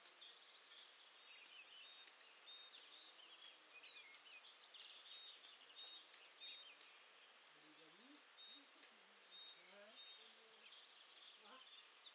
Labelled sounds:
Rock Bunting (Emberiza cia)
- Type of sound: call